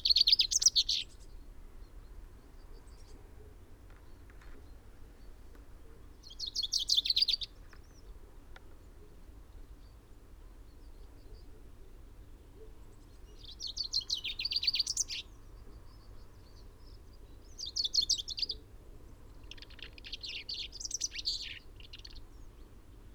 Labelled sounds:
Common Chaffinch (Fringilla coelebs)
- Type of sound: song